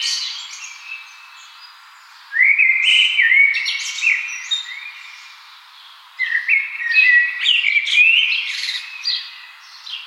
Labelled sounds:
Common Blackbird (Turdus merula)
- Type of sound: song